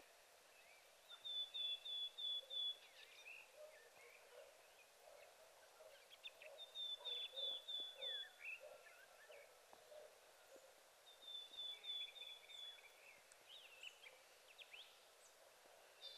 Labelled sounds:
Willow Tit (Poecile montanus)
- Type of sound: song